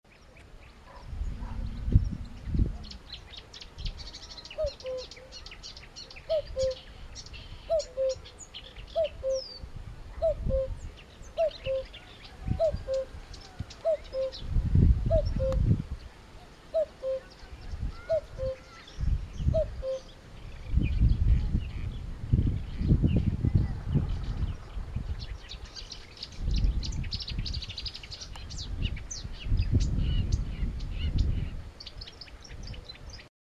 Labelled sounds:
Common Cuckoo (Cuculus canorus)
- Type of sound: song
- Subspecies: canorus
- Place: Toky, Pidvolochys'kyi district, Ternopil's'ka oblast, Ukraine
- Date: 2014-05-26